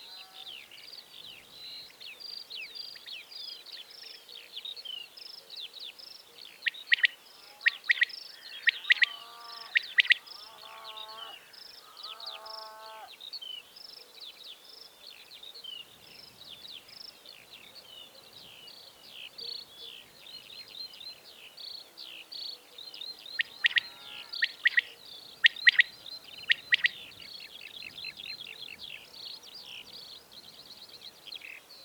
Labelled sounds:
Common Quail (Coturnix coturnix)